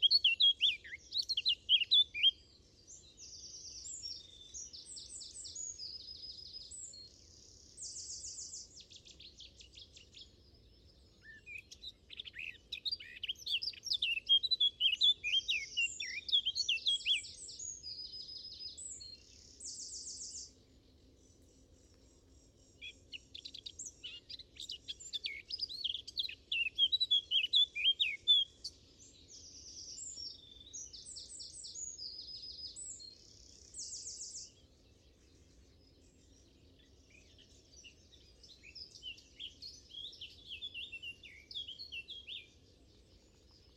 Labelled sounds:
Eurasian Blackcap (Sylvia atricapilla)
- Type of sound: song